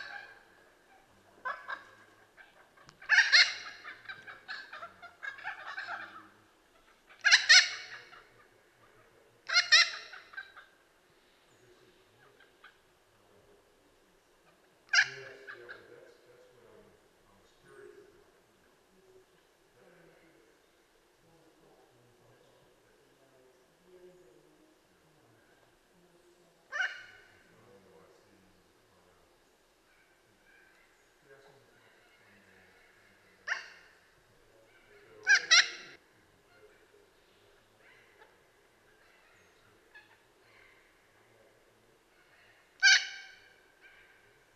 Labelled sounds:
Thick-billed Parrot (Rhynchopsitta pachyrhyncha)
- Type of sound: call